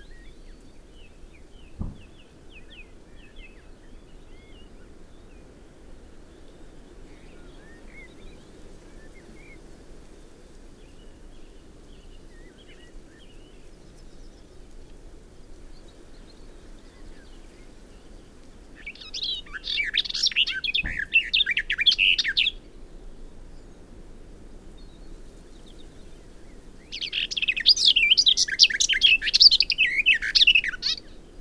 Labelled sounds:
Garden Warbler (Sylvia borin)
- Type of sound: song